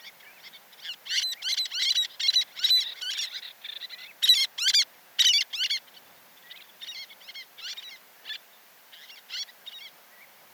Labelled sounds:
Least Tern (Sternula antillarum)
- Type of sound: flight call
- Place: Ireland (near Portrane), Fingal, County Dublin, Ireland
- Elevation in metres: 1
- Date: 2021-06-27 11:10